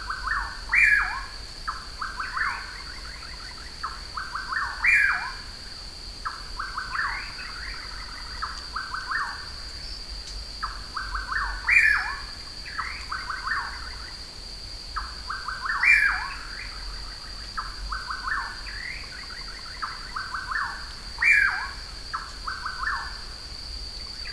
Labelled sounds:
Pauraque (Nyctidromus albicollis)
- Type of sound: song